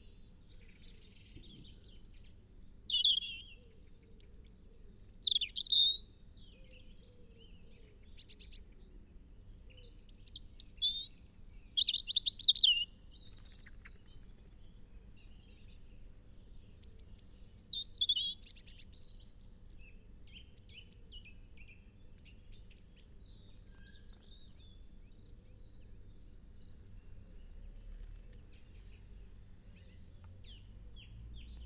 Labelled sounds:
European Robin (Erithacus rubecula)
- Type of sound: song